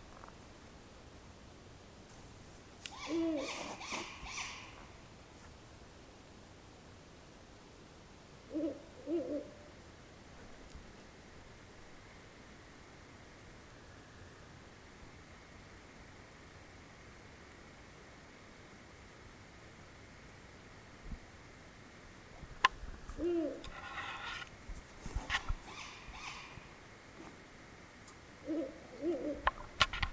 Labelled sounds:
Ural Owl (Strix uralensis)
- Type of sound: call